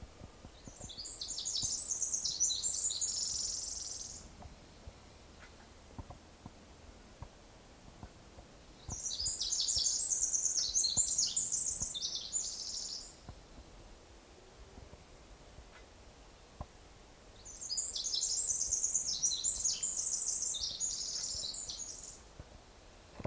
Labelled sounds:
Pacific Wren (Troglodytes pacificus)
- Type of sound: song
- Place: Partrick, Napa County, California, United States
- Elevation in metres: 200
- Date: 2017-02-25 07:30